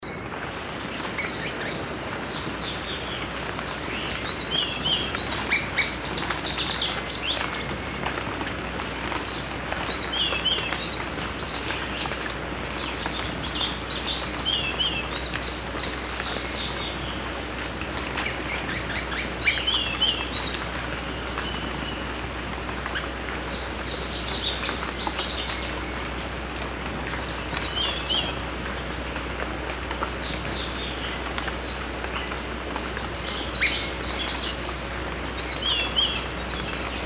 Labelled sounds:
Sulphur-bellied Tyrannulet (Mecocerculus minor)
- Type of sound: call, calls
- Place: Napo: 'Cabañas San Isidro', 1-2 km SW Cosanga, Ecuador
- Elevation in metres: 2100
- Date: 1997-03-11 07:15